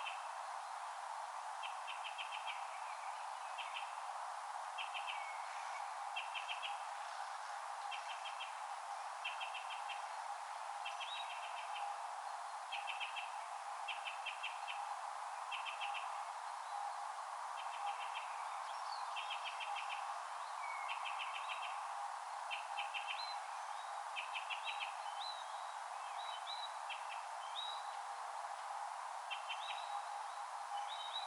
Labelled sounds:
Red Crossbill (Loxia curvirostra)
- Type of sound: call